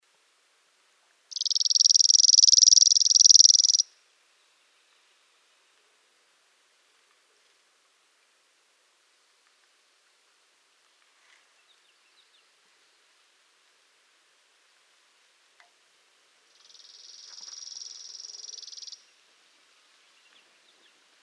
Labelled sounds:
Chipping Sparrow (Spizella passerina)
- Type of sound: song
- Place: Luyben Mainline Access Road, Liard Highway, British Columbia, Canada
- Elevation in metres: 500
- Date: 2014-06-15 12:01
- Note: singing from the top of a spruce (but not for very long!)